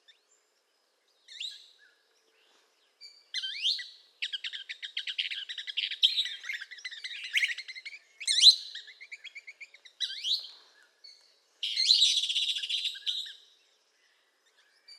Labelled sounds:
Thick-billed Kingbird (Tyrannus crassirostris)
- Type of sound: call